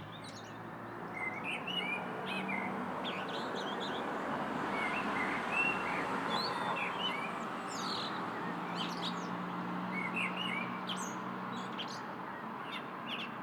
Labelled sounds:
Common Blackbird (Turdus merula)
- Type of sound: song